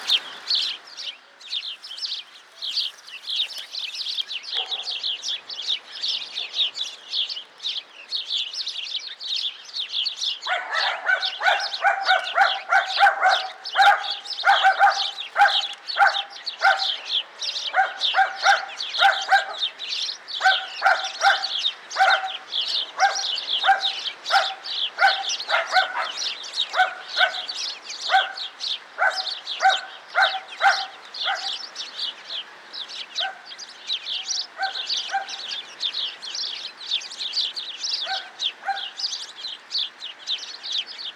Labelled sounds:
Italian Sparrow (Passer italiae)
- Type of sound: alarm call, call, flight call, song
- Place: Pianottoli-Caldarello, Corse-du-Sud, Corse, France
- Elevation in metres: 80
- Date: 2019-04-08 14:30